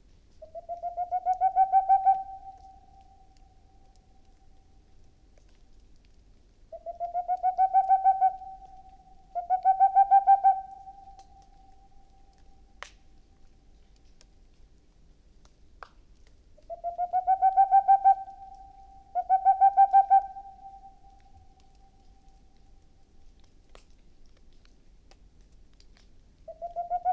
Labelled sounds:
Boreal Owl (Aegolius funereus)
- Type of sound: song